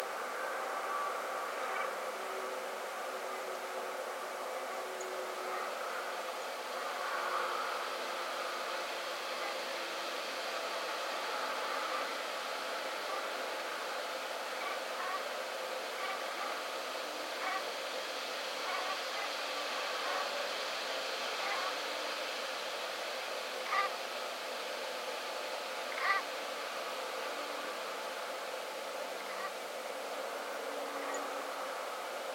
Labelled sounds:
Brant Goose (Branta bernicla)
- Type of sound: flight call
- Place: Bekemaheerd, Groningen, Groningen, Netherlands
- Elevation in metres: 0
- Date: 2019-10-02 01:00